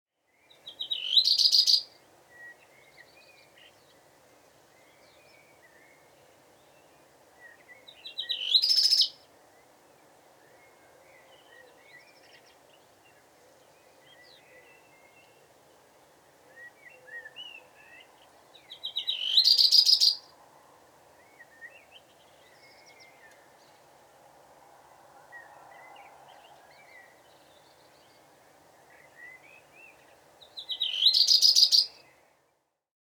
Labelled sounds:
Black Redstart (Phoenicurus ochruros)
- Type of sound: song
- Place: Cordes-sur-Ciel, Tarn, Occitanie, France
- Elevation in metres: 280
- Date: 2022-03-24 06:00
- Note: High-pass filtered. hd-p2 + clippy em272 + eo 30cm parabola